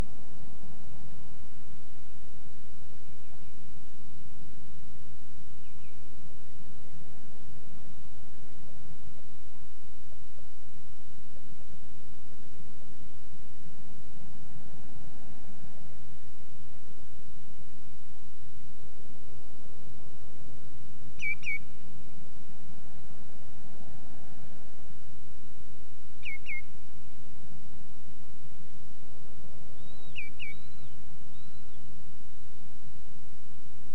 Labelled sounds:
Common Greenshank (Tringa nebularia)
- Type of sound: nocturnal flight call
- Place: Carne, Wexford, County Wexford, Ireland
- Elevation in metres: 0
- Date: 2022-07-10 01:00